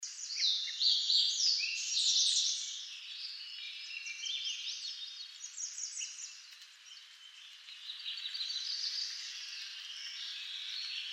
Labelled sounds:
Sooty Fox Sparrow (Passerella unalaschcensis)
- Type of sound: song
- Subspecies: chilcatensis
- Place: 10 km N of Stewart, British Columbia, Canada
- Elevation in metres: 80
- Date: 2014-06-24 05:22